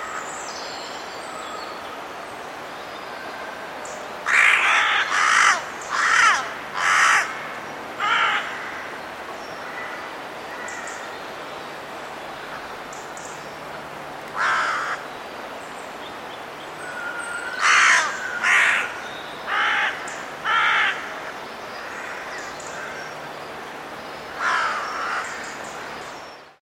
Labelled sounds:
Carrion Crow (Corvus corone)
- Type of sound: call